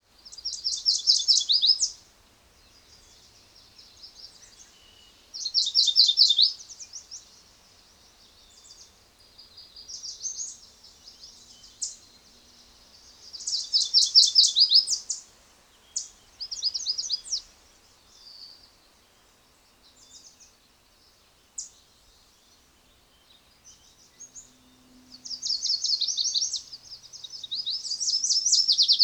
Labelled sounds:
American Yellow Warbler (Setophaga aestiva)
- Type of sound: song, subsong
- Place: Tommy Thompson Park Floating Bridge (near Toronto), Toronto Division, Ontario, Canada
- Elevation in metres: 80
- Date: 2018-06-02 07:00